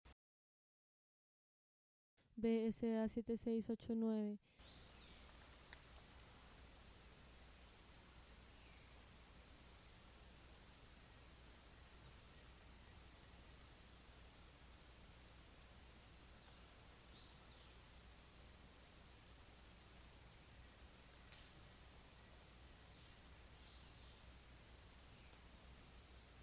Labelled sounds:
Blue-and-black Tanager (Tangara vassorii)